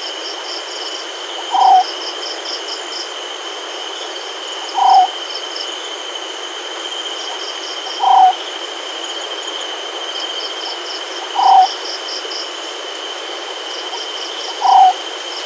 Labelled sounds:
Oriental Scops Owl (Otus sunia)
- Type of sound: song